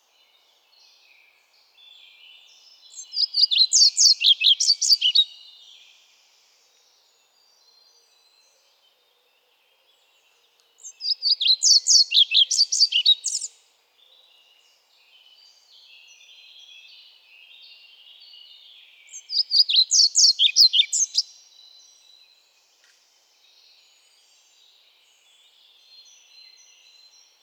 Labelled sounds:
European Pied Flycatcher (Ficedula hypoleuca)
- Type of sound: song